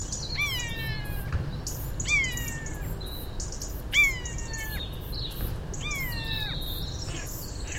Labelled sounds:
Common Buzzard (Buteo buteo)
- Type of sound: flight call
- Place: Le Thot, Thonac, Dordogne, Aquitaine-Limousin-Poitou-Charentes, France
- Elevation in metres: 190
- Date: 2016-10-10 16:00